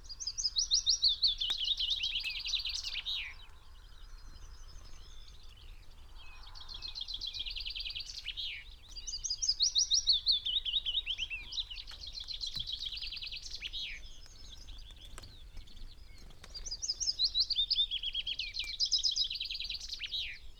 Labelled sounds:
Willow Warbler (Phylloscopus trochilus)
- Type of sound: song